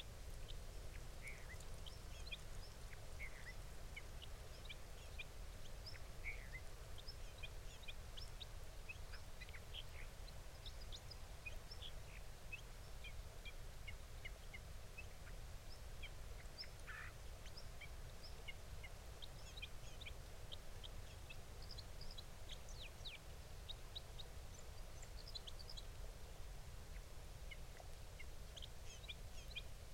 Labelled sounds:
Red Crossbill (Loxia curvirostra)